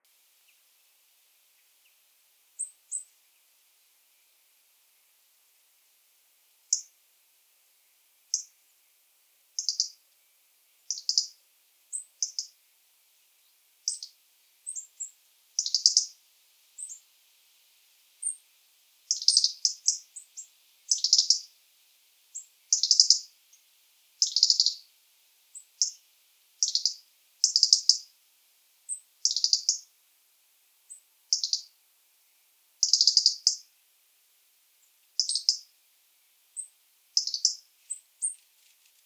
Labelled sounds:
European Robin (Erithacus rubecula)
- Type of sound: call
- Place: Arnhem, Arnhem, Gelderland, Netherlands
- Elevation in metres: 10
- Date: 2019-11-21 07:56
- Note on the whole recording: nocturnal stationary call